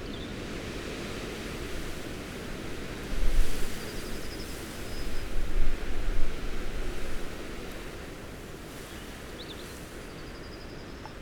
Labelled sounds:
Lesser Whitethroat (Curruca curruca)
- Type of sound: song